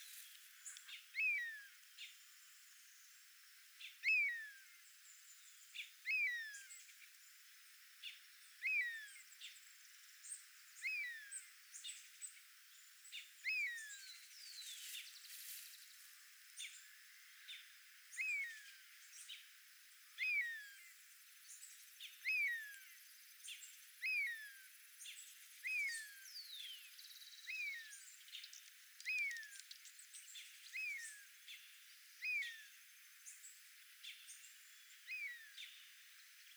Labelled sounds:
Barred Hawk (Morphnarchus princeps)
- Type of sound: call
- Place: Mindo (near San Carlos), Cantón San Miguel de Los Bancos, Pichincha, Ecuador
- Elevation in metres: 1500
- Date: 2023-08-07 10:30